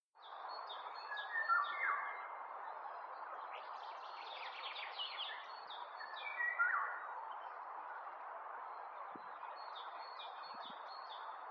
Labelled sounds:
Eurasian Golden Oriole (Oriolus oriolus)
- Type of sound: song
- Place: Klokočevik, Općina Garčin, Brodsko-posavska županija, Croatia
- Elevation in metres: 170
- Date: 2021-04-30 08:30